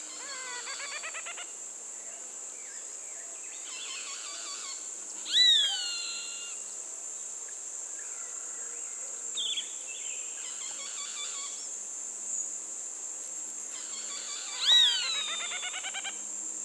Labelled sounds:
Little Cuckoo (Coccycua minuta)
- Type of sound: call
- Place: Mana Dulce, Cundinamarca, Colombia
- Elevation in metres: 380
- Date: 2020-06-07 08:30
- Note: same ind. as XC566084